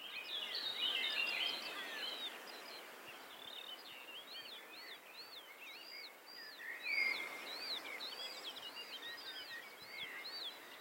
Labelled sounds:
Eurasian Skylark (Alauda arvensis)
- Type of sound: song